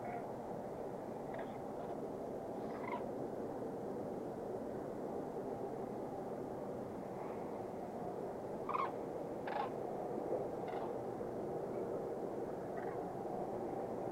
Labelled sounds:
Common Crane (Grus grus)
- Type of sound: flight call